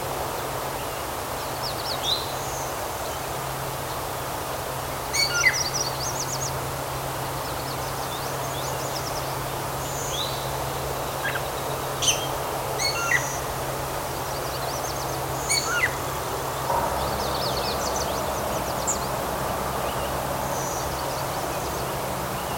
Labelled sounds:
Grey Catbird (Dumetella carolinensis)
- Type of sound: song